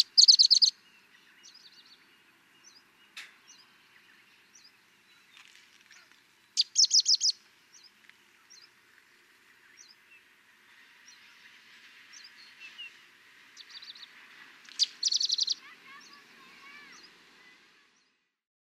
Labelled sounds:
Tickell's Leaf Warbler (Phylloscopus affinis)
- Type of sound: song